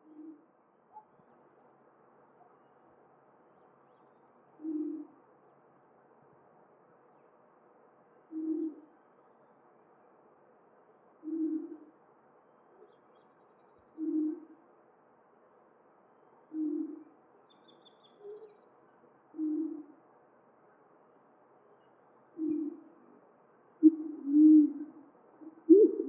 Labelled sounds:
Band-tailed Pigeon (Patagioenas fasciata)